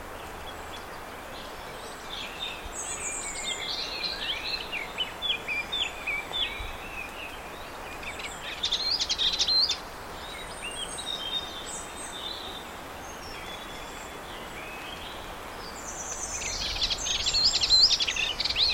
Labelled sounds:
Melodious Warbler (Hippolais polyglotta)
- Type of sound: song